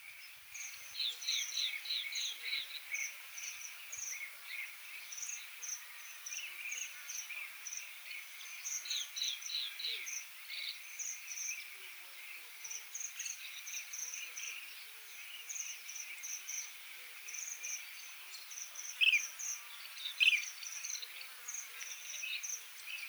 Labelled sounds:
African Green Bee-eater (Merops viridissimus)
- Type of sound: call
- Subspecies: viridissimus
- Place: Gamadji Sare, Podor, Senegal
- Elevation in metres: 10
- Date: 2018-10-05 10:00
- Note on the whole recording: 2 or 3 birds calling (excitedly at 0:29)